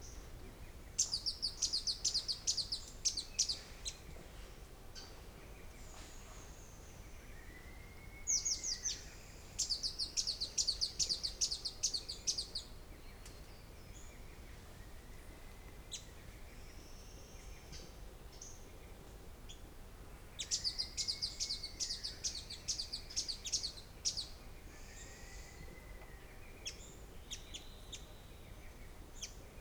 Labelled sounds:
Streak-capped Antwren (Terenura maculata)
- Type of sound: song
- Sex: male
- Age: adult
- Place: Iguaí, Bahia, Brazil
- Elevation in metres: 1000
- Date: 2023-07-15 11:52